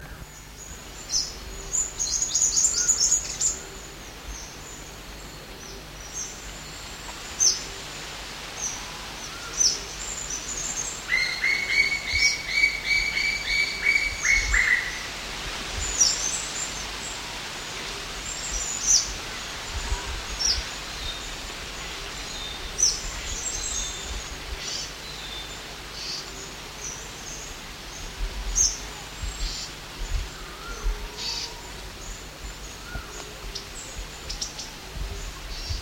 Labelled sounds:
Black Sunbird (Leptocoma aspasia)
- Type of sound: call
- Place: Siau Island, Indonesia
- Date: 1998-08-06
- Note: Previously published on AVoCet as AV5334. Certainty: slightly less than 100%. ID determined by: calls of a sunbird, bird is something like a female N. aspasia from Sangihe but has white in tail [Ed.: sounds very much like cut 5 from Siau, and not like N. jugularis]. GPS: Estimate from Google Earth